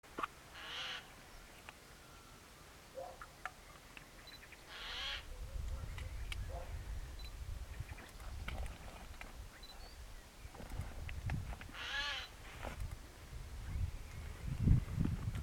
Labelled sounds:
Eurasian Jay (Garrulus glandarius)
- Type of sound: alarm call
- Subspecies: hyrcanus
- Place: Lerik, Ardabil Province, Azerbaijan
- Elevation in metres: 1100
- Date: 2019-04-04 08:00